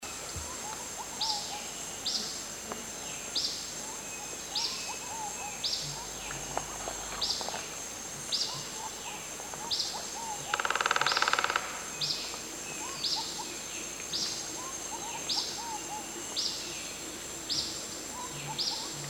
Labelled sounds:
Acadian Flycatcher (Empidonax virescens)
- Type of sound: call
- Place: Esmeraldas: Canandé Botrosa Road end, Ecuador
- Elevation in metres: 350
- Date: 2004-10-29 12:10